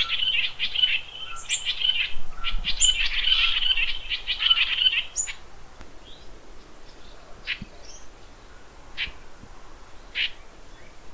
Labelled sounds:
Cape Batis (Batis capensis)